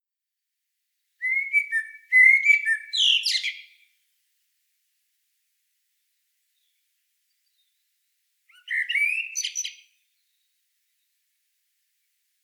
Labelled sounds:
Common Blackbird (Turdus merula)
- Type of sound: song
- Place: Essen-Werden, Ruhrgebiet, Nordrhein-Westfalen, Germany
- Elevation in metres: 110
- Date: 2017-05-14 04:31